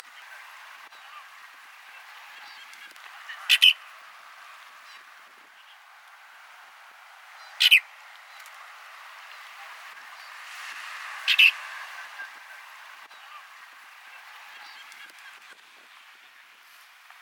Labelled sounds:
Espanola Mockingbird (Mimus macdonaldi)
- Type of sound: call
- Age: adult
- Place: Isla Santa María (Floreana) (Cab. en Pto. Velasco Ibarra), San Cristobal, Islas Galápagos, Ecuador
- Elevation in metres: 10
- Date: 2023-06-24 10:30
- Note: Several calls from single individual perched in nearby tree. Nota bene: google map does not seem to identify correctly some Galapagos islands. For my entries, I have identified the island on the map, but google map sometimes notes a different island location and island name for Xeno-Canto display